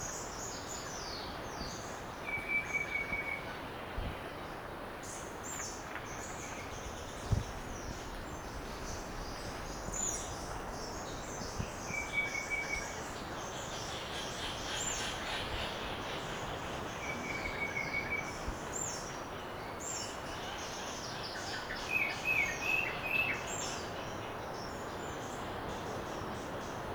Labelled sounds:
Seychelles Warbler (Acrocephalus sechellensis)
- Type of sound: song, subsong
- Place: Cousin Island Special Reserve, Seychelles
- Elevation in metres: 20
- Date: 2022-01-23 08:00